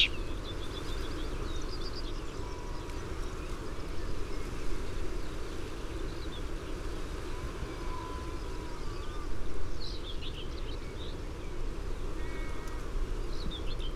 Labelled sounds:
Common Whitethroat (Curruca communis)
- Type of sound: song